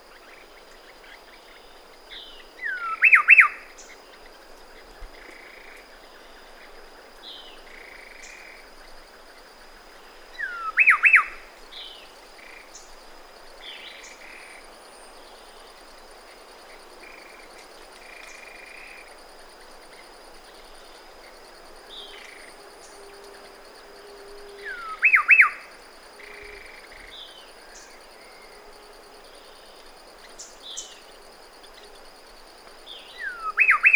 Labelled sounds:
Moustached Wren (Pheugopedius genibarbis)
- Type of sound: canto